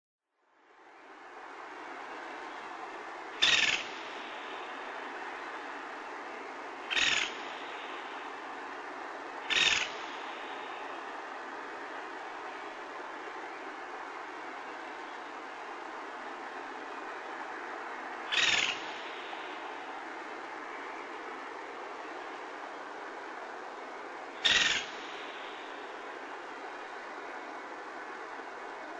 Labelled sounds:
Crimson-mantled Woodpecker (Colaptes rivolii)
- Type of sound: Song
- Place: Colombia/ Tolima /Santa Isabel/La Estrella, Colombia
- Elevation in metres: 3600
- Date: 2007-05-12 17:09